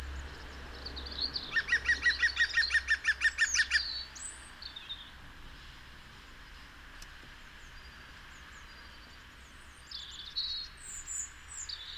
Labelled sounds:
European Green Woodpecker (Picus viridis)
- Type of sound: song
- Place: Albi, Tarn, Occitanie, France
- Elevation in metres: 170
- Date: 2020-02-29 10:50